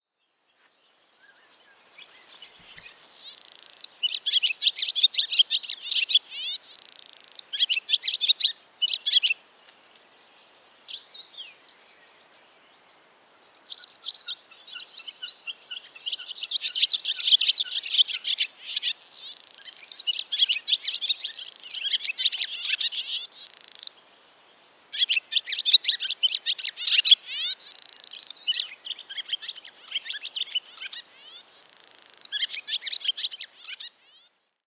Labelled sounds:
Barn Swallow (Hirundo rustica)
- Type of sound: song
- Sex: male
- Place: Palupõhja, Puhja Parish, Tartu maakond, Estonia
- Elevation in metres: 40
- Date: 2021-05-29 06:30